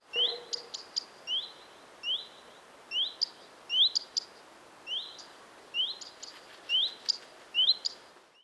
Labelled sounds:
Common Redstart (Phoenicurus phoenicurus)
- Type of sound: alarm call, call
- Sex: male
- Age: adult
- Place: Tartu, Tartu linn, Tartu maakond, Estonia
- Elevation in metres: 70
- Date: 2022-06-28 12:00